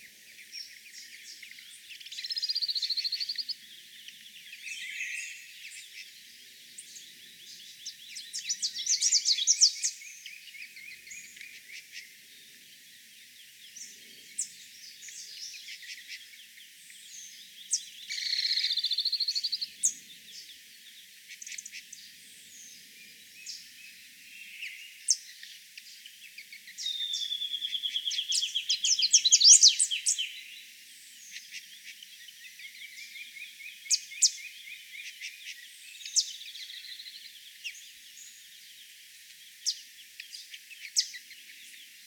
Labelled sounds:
Chestnut-capped Warbler (Basileuterus delattrii)